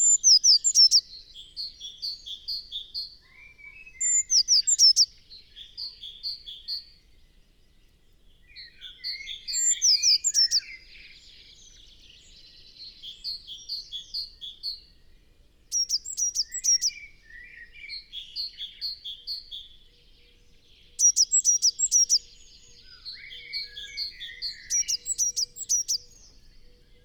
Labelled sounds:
Eurasian Blue Tit (Cyanistes caeruleus)
- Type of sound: song